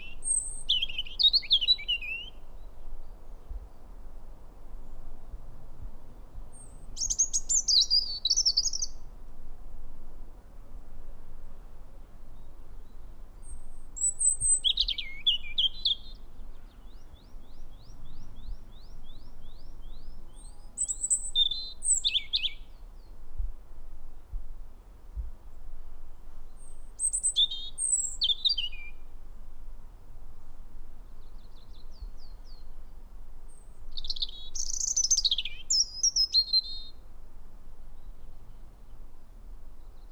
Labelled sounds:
European Robin (Erithacus rubecula)
- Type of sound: song